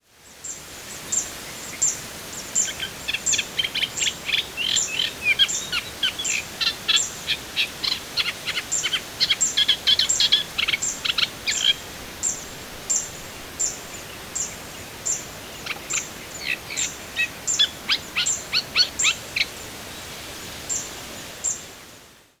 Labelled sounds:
Eurasian Reed Warbler (Acrocephalus scirpaceus)
- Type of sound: song
- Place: Marjal dels Moros (Sagunt), Valencia, Comunidad Valenciana, Spain
- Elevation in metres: 0
- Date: 2020-06-30 12:30